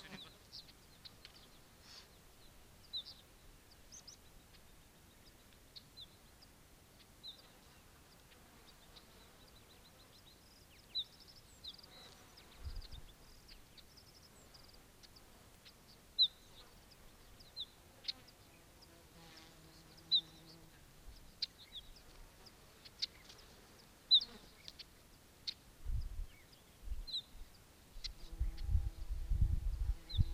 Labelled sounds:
White-throated Bush Chat (Saxicola insignis)
- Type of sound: alarm call